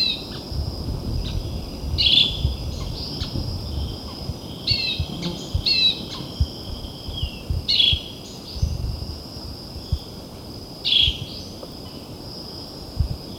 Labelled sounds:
Orange-bellied Euphonia (Euphonia xanthogaster)
- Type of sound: call